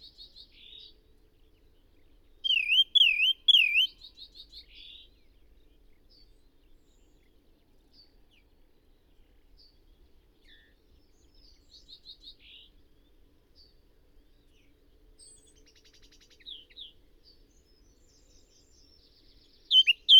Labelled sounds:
Song Thrush (Turdus philomelos)
- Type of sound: song